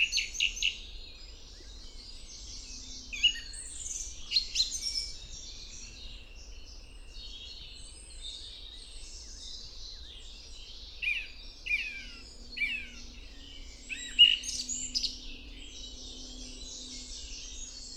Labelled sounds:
Song Thrush (Turdus philomelos)